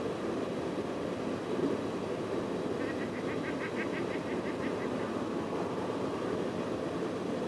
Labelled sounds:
Common Shelduck (Tadorna tadorna)
- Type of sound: nocturnal flight call
- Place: Plaça Vila VNG - Catalunya, Spain
- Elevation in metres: 20
- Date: 2021-06-26 03:18